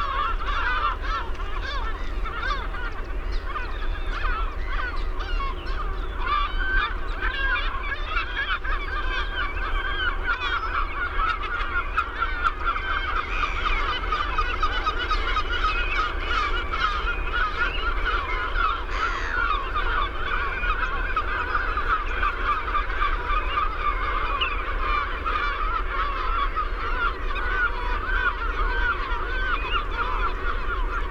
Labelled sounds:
Black-headed Gull (Chroicocephalus ridibundus)
- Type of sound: call